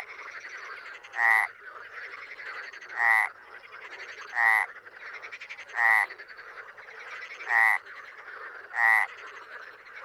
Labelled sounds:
Mediterranean Tree Frog (Hyla meridionalis)
- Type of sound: advertisement call